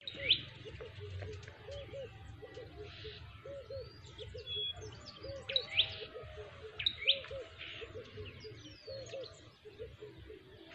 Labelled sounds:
Singing Cisticola (Cisticola cantans)
- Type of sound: song
- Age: adult
- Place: Loitokitok forest near the outward bound school, Kenya
- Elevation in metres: 1800
- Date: 2021-03-07 8:13